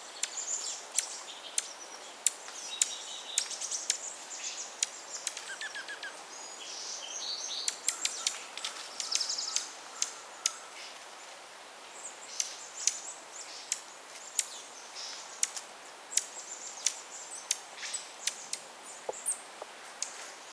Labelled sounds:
Dark-eyed Junco (Junco hyemalis)
- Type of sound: call